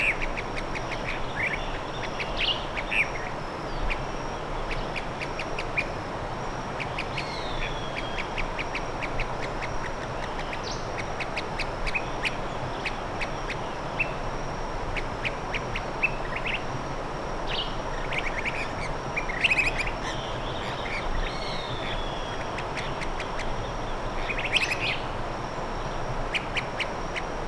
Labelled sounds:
Brown-crested Flycatcher (Myiarchus tyrannulus)